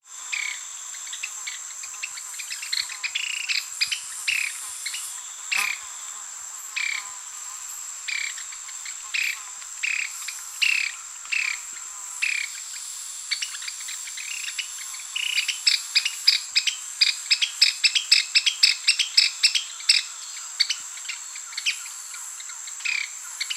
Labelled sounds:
Yellow Tyrannulet (Capsiempis flaveola)
- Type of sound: duet
- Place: Caño Colorado, Monagas, Venezuela
- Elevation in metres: 0
- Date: 1994-03-05
- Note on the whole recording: ID certainty 100%. (Archiv. tape 8 side A track 17 seq. A)